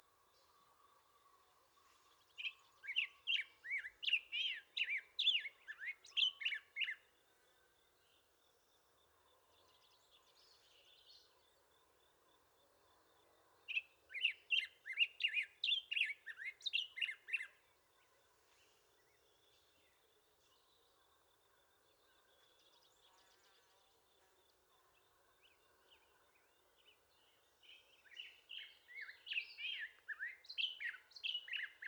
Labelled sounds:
Black-headed Grosbeak (Pheucticus melanocephalus)
- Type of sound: song
- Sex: male
- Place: San Augustin Etla, camino al bosque, Mexico
- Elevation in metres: 1900
- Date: 2023-05-10 07:12